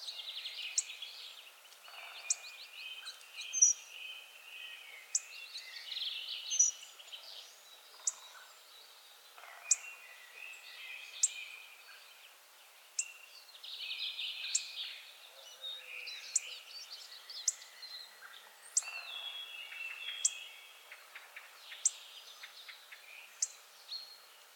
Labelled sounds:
Hawfinch (Coccothraustes coccothraustes)
- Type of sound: call